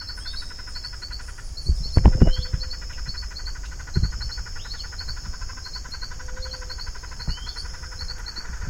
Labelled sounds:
Dusky Spinetail (Synallaxis moesta)
- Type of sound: song
- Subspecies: brunneicaudalis
- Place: South of Miazi, Nangaritza, Zamora Chinchipe, Ecuador
- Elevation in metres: 1000
- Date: 2020-02-01 16:11